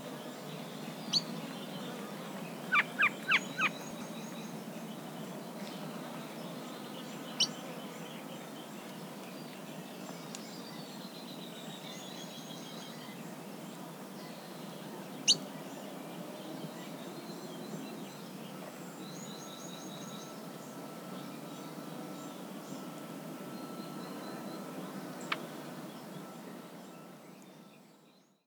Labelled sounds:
Yellow-breasted Chat (Icteria virens)